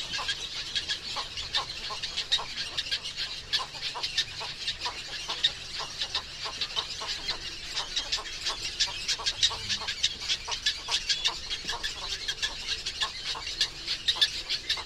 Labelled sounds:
Western Cattle Egret (Bubulcus ibis)